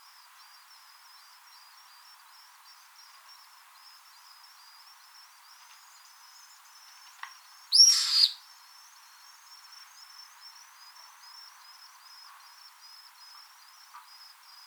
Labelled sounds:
Pallid Swift (Apus pallidus)